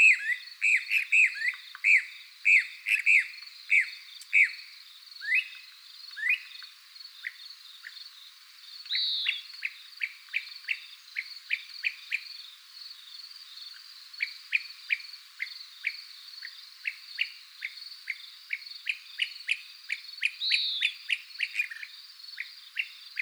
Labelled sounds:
Brown-crested Flycatcher (Myiarchus tyrannulus)